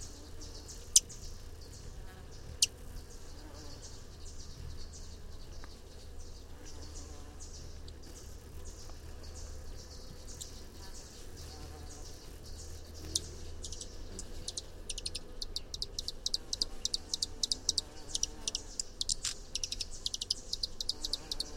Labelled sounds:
White-eared Hummingbird (Basilinna leucotis)